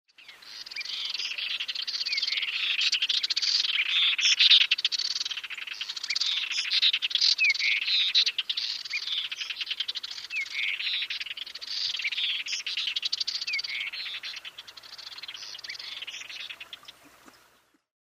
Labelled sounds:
Apolinar's Wren (Cistothorus apolinari)